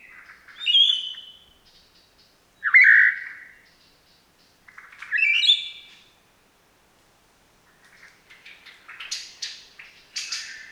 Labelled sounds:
Amami Thrush (Zoothera major)
- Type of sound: song